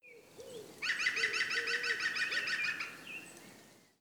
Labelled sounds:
European Green Woodpecker (Picus viridis)
- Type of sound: song
- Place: Marnaves, Tarn, Occitanie, France
- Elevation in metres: 380
- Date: 2021-04-24 20:15
- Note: d100 + em172 clippy stereo